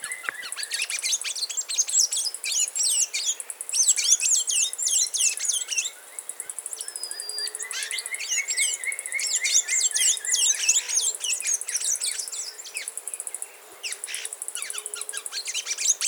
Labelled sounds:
Blue-grey Tanager (Thraupis episcopus)
- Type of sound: song
- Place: Mana Dulce, Cundinamarca, Colombia
- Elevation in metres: 380
- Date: 2020-04-28 16:00